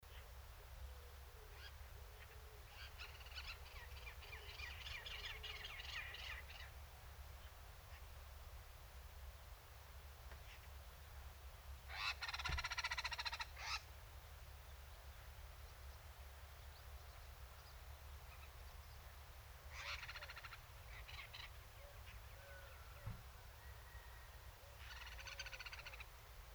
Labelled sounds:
Great Spotted Cuckoo (Clamator glandarius)
- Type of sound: flight call
- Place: Alto Guadalquivir (near Villafranca de Córdoba), Córdoba, Andalucía, Spain
- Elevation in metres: 170
- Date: 2018-03-22